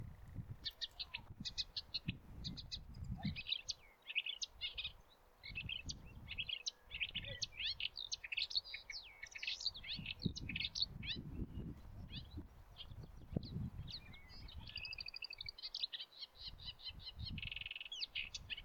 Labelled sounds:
Marsh Warbler (Acrocephalus palustris)
- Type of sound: song
- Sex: male
- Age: adult
- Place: SAFC Academy Pools, County Durham, United Kingdom
- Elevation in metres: 10
- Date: 2020-06-02 15:00